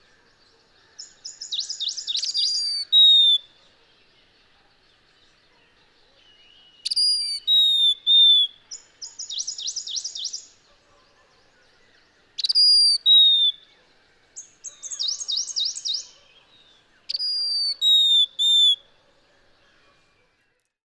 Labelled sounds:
Streaked Laughingthrush (Trochalopteron lineatum)
- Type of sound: song